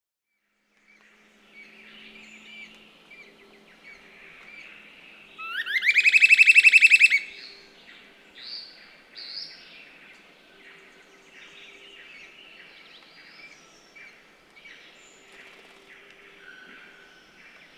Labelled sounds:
Grey-hooded Attila (Attila rufus)
- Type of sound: song
- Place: Salesópolis, São Paulo, Brazil
- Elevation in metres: 1100
- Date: 2016-11-07 07:00